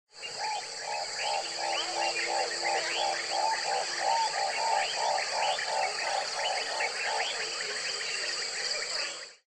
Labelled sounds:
Guinea Turaco (Tauraco persa)
- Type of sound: song
- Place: Marakissa, Kombo Central, West Coast Region, Gambia
- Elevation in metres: 20
- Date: 2018-06-28 06:30